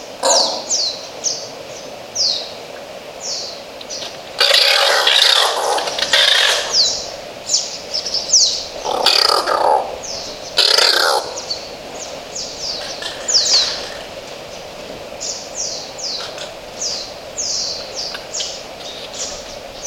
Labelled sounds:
Oilbird (Steatornis caripensis)
- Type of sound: call